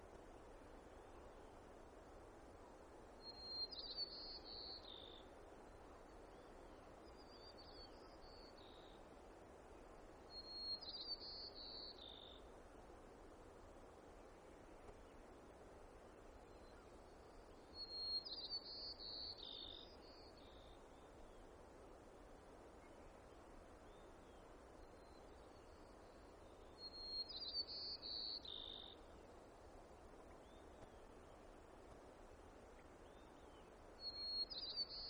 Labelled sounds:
White-crowned Sparrow (Zonotrichia leucophrys)
- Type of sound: song
- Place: Walker Lake Swan Island, Alaska, United States
- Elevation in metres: 218
- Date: 2014-06-17